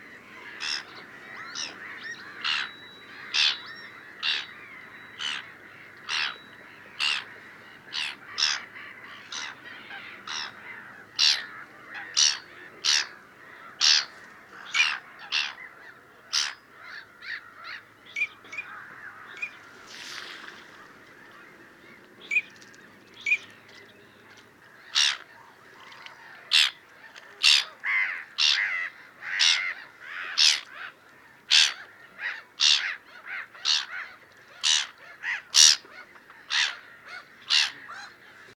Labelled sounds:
Black-headed Gull (Chroicocephalus ridibundus)
- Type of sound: call